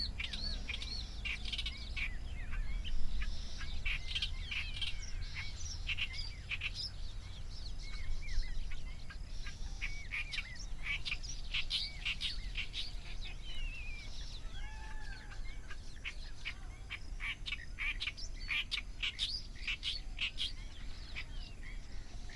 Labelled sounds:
Common Hawk-Cuckoo (Hierococcyx varius)
- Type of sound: song
- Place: ICRISAT, Telangana, India
- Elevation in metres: 550
- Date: 2019-08-17 08:00